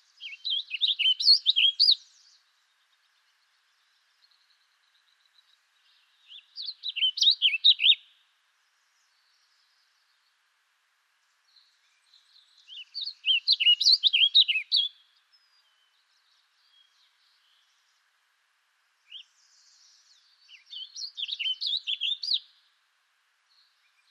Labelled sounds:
Warbling Vireo (Vireo gilvus)